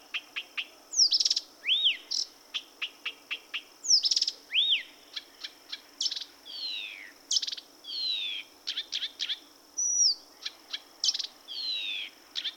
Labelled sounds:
Blyth's Reed Warbler (Acrocephalus dumetorum)